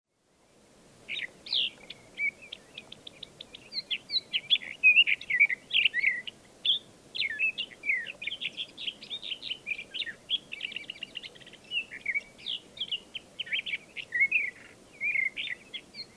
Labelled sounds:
Sage Thrasher (Oreoscoptes montanus)
- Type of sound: song
- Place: Umtanum Road, WA, United States
- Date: 2012-07-14 11:30